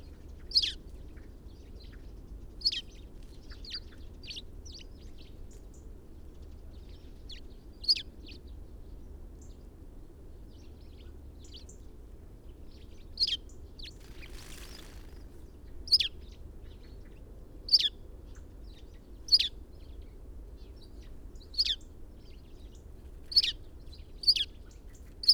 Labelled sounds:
Eurasian Tree Sparrow (Passer montanus)